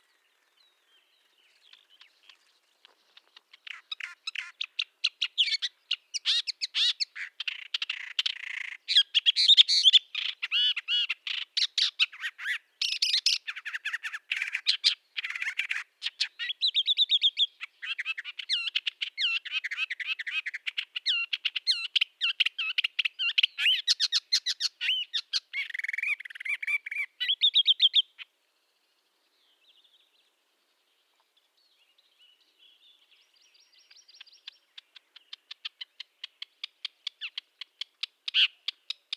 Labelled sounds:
Thick-billed Warbler (Arundinax aedon)
- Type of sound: song